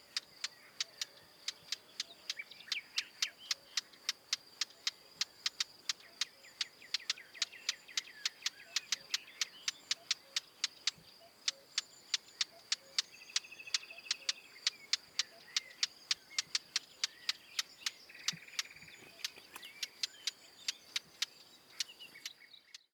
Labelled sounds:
Western Subalpine Warbler (Curruca iberiae)
- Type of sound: alarm call